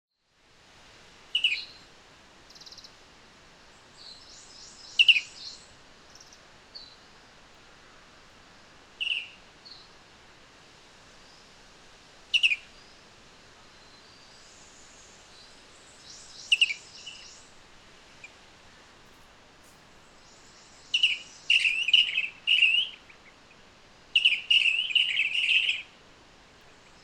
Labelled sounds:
Black-and-yellow Grosbeak (Mycerobas icterioides)